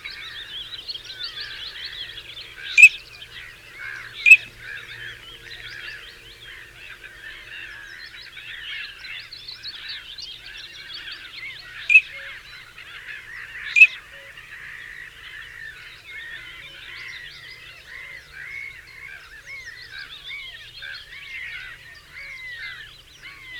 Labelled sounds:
Eurasian Teal (Anas crecca)
- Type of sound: call